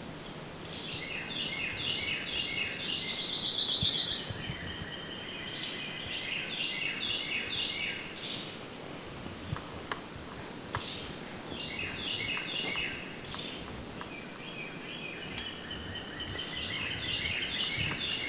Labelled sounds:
Pine Warbler (Setophaga pinus)
- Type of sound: song